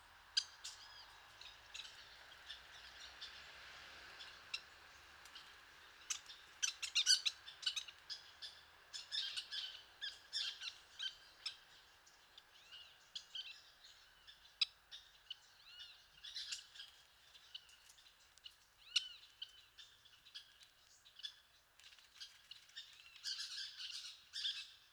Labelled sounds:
Western Kingbird (Tyrannus verticalis)
- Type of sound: call